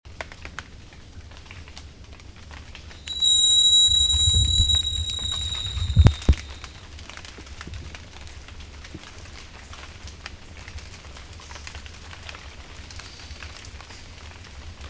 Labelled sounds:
Tepui Tinamou (Crypturellus ptaritepui)
- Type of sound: song
- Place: Sifontes, Bolívar, Venezuela
- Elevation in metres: 460
- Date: 2016-01-12 07:30